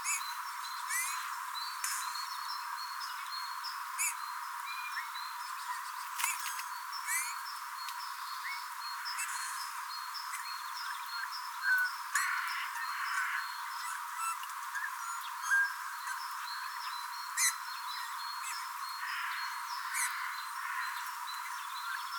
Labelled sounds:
Eurasian Bullfinch (Pyrrhula pyrrhula)
- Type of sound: song